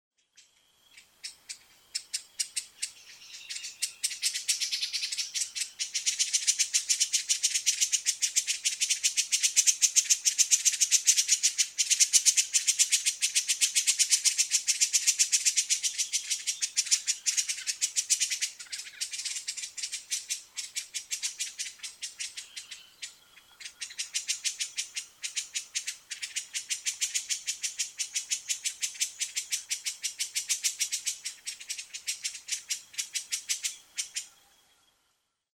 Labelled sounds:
Red-crowned Ant Tanager (Habia rubica)
- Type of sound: alarm call
- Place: Yacutinga Lodge, Andresito, Misiones, Argentina